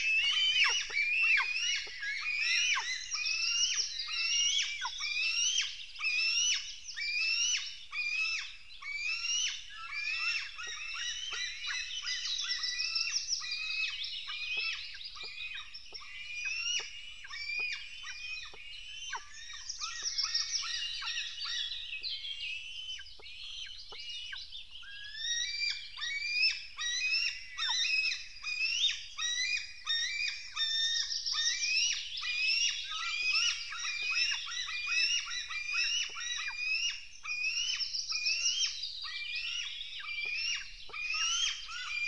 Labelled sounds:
White-tailed Eagle (Haliaeetus albicilla)
- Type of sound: begging call